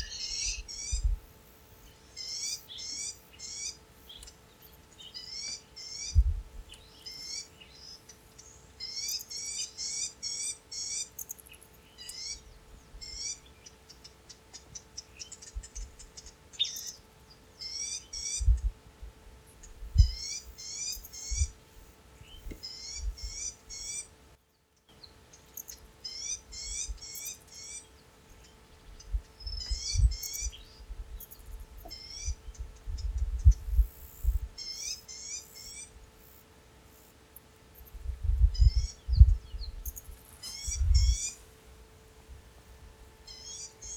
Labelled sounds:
Lazy Cisticola (Cisticola aberrans)
- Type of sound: call